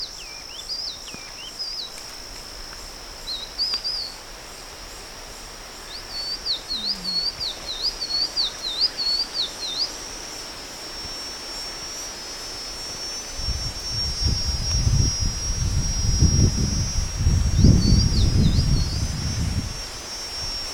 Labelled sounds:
Tropical Gnatcatcher (Polioptila plumbea)
- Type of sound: song
- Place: Surama Ecolodge, Guyana
- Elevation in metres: 130
- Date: 2012-11-01 12:30